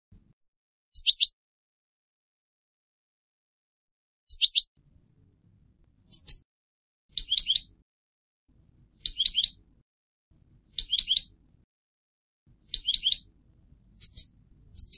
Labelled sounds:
European Goldfinch (Carduelis carduelis)
- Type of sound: song
- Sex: male
- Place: Başakşehir, İstanbul, Turkey
- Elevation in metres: 130
- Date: 2017-03-04 08:30